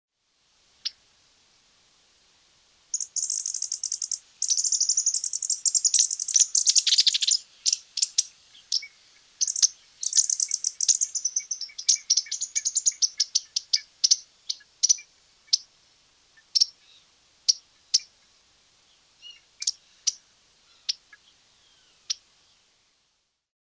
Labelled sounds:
Dark-bellied Cinclodes (Cinclodes patagonicus)
- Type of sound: call, song
- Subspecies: chilensis
- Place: Parque Nacional Lanin (Lago Quillen)_Neuquen, Argentina
- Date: 2004-02-01